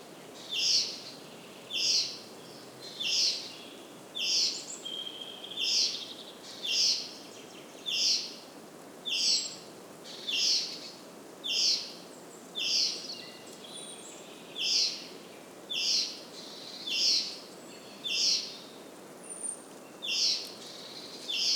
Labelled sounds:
Common Chaffinch (Fringilla coelebs)
- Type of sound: call